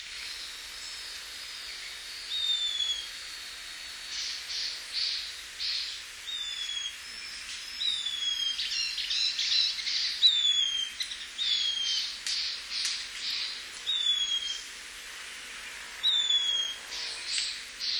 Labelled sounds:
Unicolored Antwren (Myrmotherula unicolor)
- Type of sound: call, duet, song
- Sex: female, male
- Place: Estufa 2, Ubatuba, São Paulo, Brazil
- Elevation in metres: 10
- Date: 2016-04-16 07:51
- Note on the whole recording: Casal de choquinhas vocalizando em dueto , onde o macho faz o canto principal e a fêmea intercala com os chamados rápidos . Ambos foram registrados na vegetação densa de restinga pantanosa , enquanto forrageavam à 5 metros do solo . Era uma manhã fria de outono , e as aves estavam acompanhando um pequeno bando misto . Não houve playback na gravação